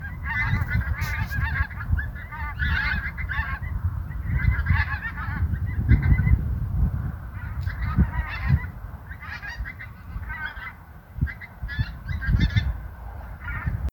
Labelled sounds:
Pink-footed Goose (Anser brachyrhynchus)
- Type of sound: flight call
- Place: Hunmanby Gap, North Yorkshire, England, United Kingdom
- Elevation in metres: 50
- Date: 2020-12-09 14:00
- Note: Calls from a flock of 150+